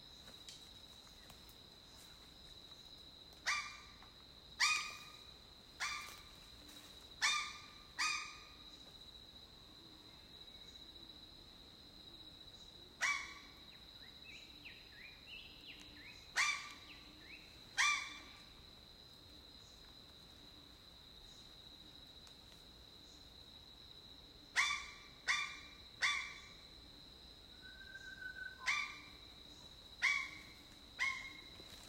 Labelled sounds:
Grey Crow (Corvus tristis)
- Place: Dobu Rural LLG (near Basima), Esa'ala District, Milne Bay Province, Papua New Guinea
- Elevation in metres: 950
- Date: 2022-09-09 08:00